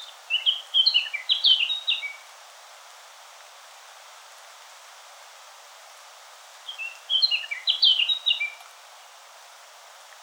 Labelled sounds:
Eurasian Blackcap (Sylvia atricapilla)
- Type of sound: song